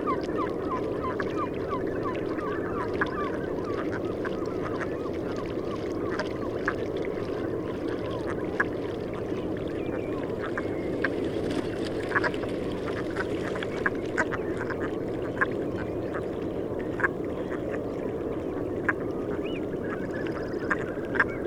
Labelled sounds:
Brant Goose (Branta bernicla)
- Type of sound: call